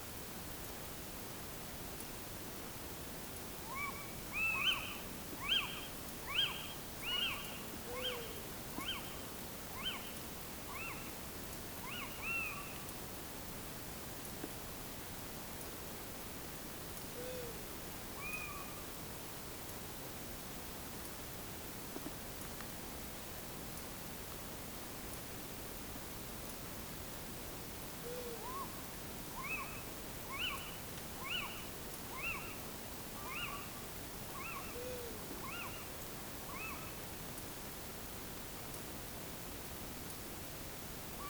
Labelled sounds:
Little Owl (Athene noctua)